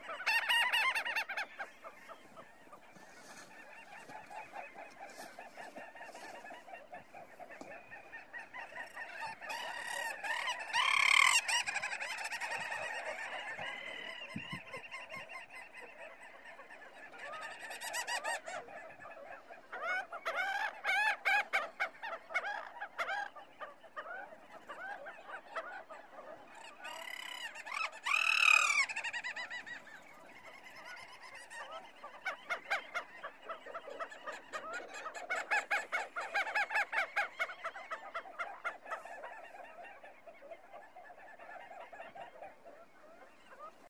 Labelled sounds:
Little Auk (Alle alle)
- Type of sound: call